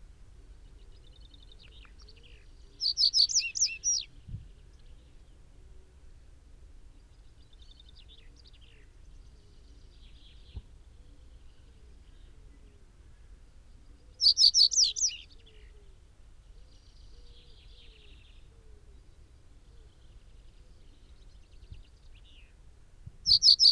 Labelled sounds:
Common Reed Bunting (Emberiza schoeniclus)
- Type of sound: song